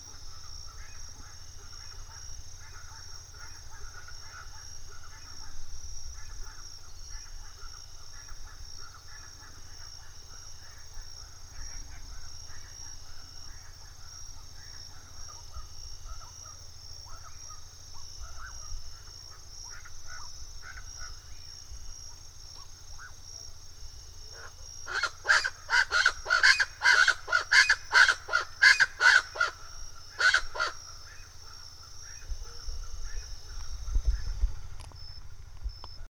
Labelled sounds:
Buff-browed Chachalaca (Ortalis superciliaris)
- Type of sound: song